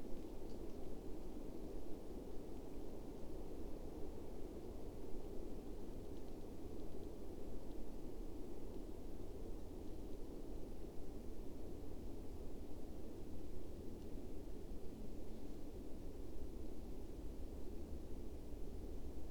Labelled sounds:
Great Grey Owl (Strix nebulosa)
- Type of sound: song